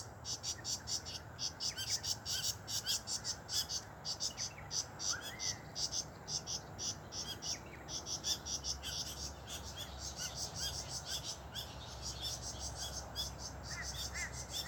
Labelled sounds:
White-browed Scrubwren (Sericornis frontalis)
- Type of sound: alarm call